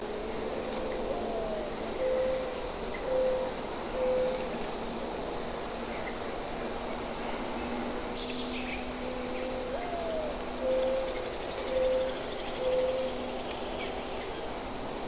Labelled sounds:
Mourning Dove (Zenaida macroura)
- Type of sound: song
- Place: Yagul, Oaxaca, Mexico
- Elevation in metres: 1500
- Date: 2001-03-21 07:30
- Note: ID certainty 100%. (Archiv. tape 125 side B track 30 seq. A)